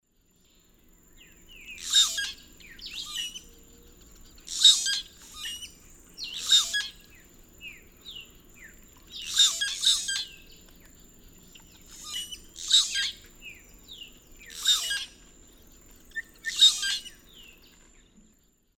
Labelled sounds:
Yellow-rumped Cacique (Cacicus cela)
- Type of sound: call, song
- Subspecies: flavicrissus
- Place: Guayas: Cerro Blanco, Ecuador
- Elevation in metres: 50
- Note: Moore et al. 2013: Bird Sounds of Ecuador DVD At a nesting colony